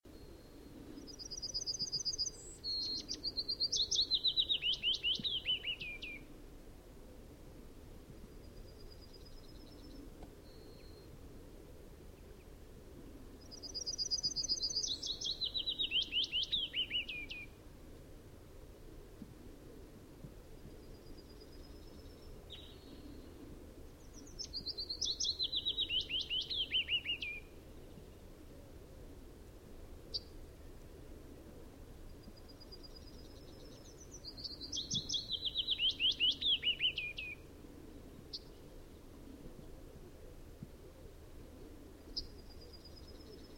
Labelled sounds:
Willow Warbler (Phylloscopus trochilus)
- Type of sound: song
- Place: Landsort, Sweden
- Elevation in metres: 15
- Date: 2012-05-06
- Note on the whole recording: Song from a bird on passage